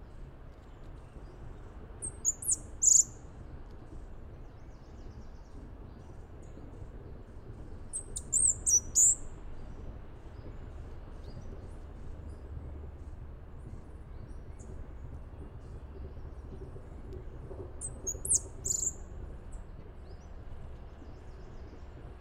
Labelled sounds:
Green-striped Brushfinch (Arremon virenticeps)
- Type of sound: song